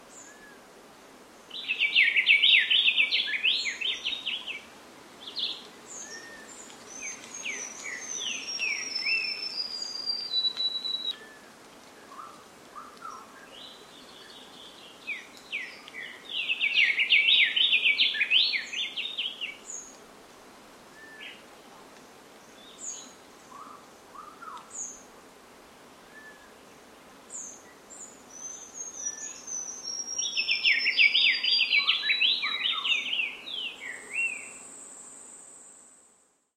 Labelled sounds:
Diademed Tanager (Stephanophorus diadematus)
- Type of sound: song
- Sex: male
- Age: adult
- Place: Estrada da Graciosa, Paraná state, Brazil
- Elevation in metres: 850
- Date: 2021-01-04 16:00